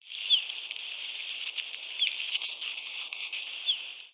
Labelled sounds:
Pied Bush Chat (Saxicola caprata)
- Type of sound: call
- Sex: male
- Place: Kristiinankaupunki, Domarkobban, Finland
- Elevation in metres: 0
- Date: 2010-10-16 10:00
- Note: Domarkobban island, 2,5 km from mainland, shallow bay, bed of reeds